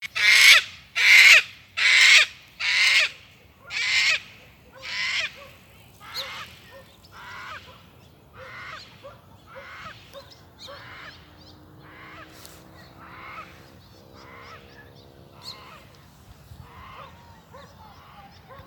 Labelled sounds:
Sulphur-crested Cockatoo (Cacatua galerita)
- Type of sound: flight call
- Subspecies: fitzroyi
- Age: adult
- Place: Charles Darwin University, Darwin Municipality, Northern Territory, Australia
- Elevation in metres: 10
- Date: 2021-05-26 18:21